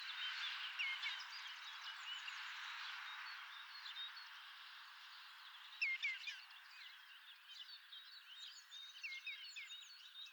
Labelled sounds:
Common Greenshank (Tringa nebularia)
- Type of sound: flight call
- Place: Petit-Mars, Loire-Atlantique, Pays de la Loire, France
- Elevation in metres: 10
- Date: 2022-04-30 07:43